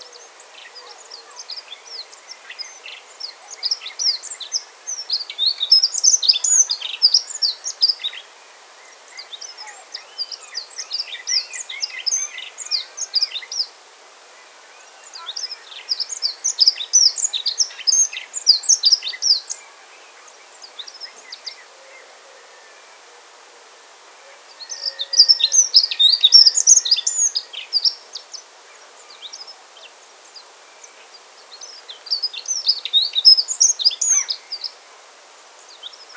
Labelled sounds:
Dunnock (Prunella modularis)
- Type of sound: song